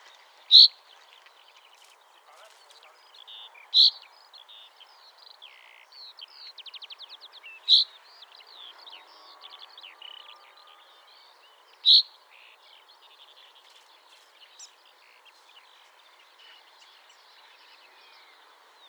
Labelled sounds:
Common Chaffinch (Fringilla coelebs)
- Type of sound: call
- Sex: female, male
- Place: Davron, Yvelines, Île-de-France, France
- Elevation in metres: 110
- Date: 2019-03-31 07:30